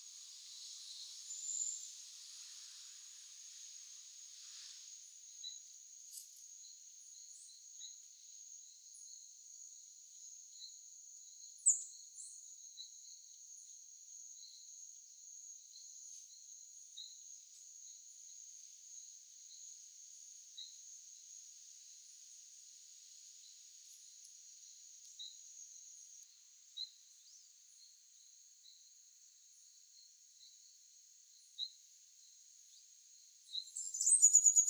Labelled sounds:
Slate-colored Seedeater (Sporophila schistacea)